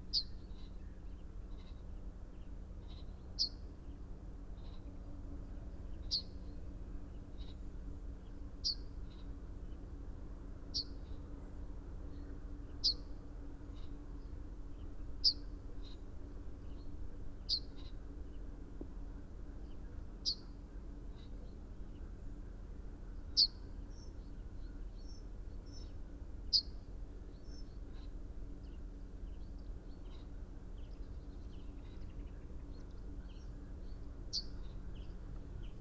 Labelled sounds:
Yellowhammer (Emberiza citrinella)
- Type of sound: call